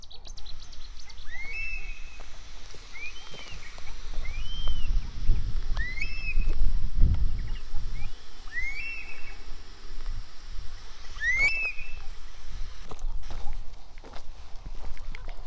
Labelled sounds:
Eurasian Stone-curlew (Burhinus oedicnemus)
- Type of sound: call, flight call
- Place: Agia Varvara, Nicosia, Cyprus
- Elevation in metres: 300
- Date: 2023-04-03 08:30